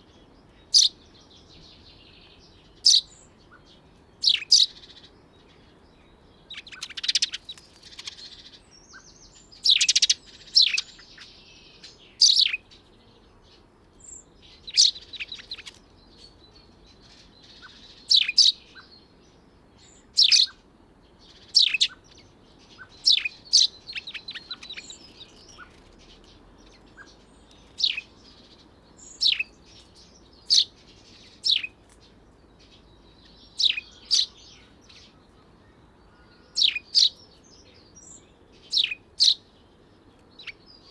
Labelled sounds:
Eurasian Tree Sparrow (Passer montanus)
- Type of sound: call